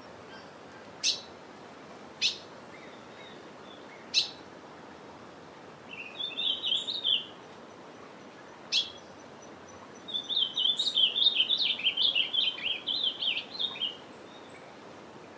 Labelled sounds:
Ultramarine Grosbeak (Cyanoloxia brissonii)